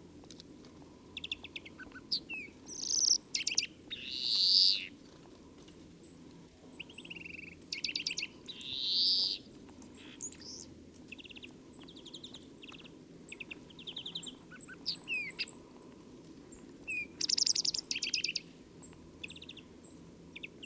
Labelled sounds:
European Greenfinch (Chloris chloris)
- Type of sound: song